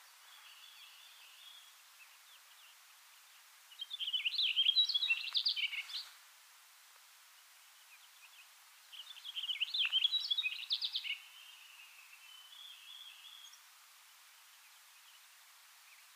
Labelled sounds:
Cassin's Finch (Haemorhous cassinii)